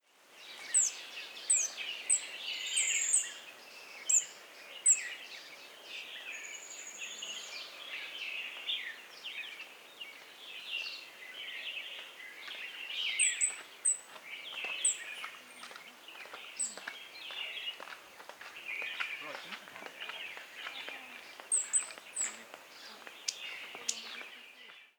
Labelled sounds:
Mauritius Fody (Foudia rubra)
- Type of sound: call
- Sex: female
- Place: Alexandra Falls Car Park, Black River Gorges National Park, Savanne District, Mauritius
- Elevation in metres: 650
- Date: 2017-10-04 16:00
- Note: High-pass filtered (1000HZ, 6dB)